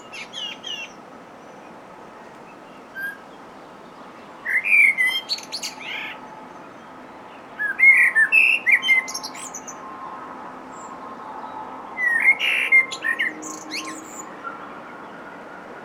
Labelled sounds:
Common Blackbird (Turdus merula)
- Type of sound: song